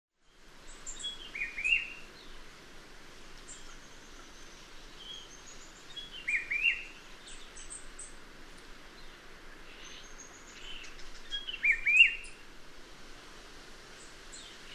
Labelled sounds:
Red-tailed Vanga (Calicalicus madagascariensis)
- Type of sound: call, song
- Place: Bemanevika, Mahajanga, Madagascar
- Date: 2012-10-07 09:00